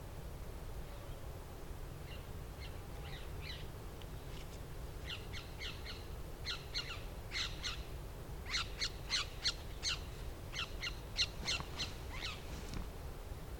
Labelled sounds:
Flame-winged Parakeet (Pyrrhura calliptera)
- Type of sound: flight call
- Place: El Calvario, Meta, Colombia
- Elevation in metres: 2500
- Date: 2019-01-25 08:40